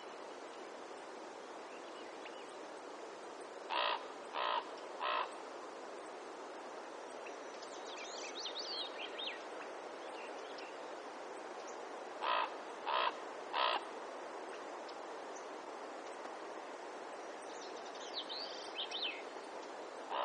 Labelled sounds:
Northern Raven (Corvus corax)
- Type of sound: call